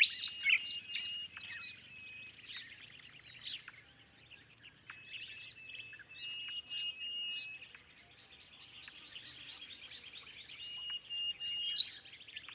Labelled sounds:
Rufous Songlark (Cincloramphus mathewsi)
- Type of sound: song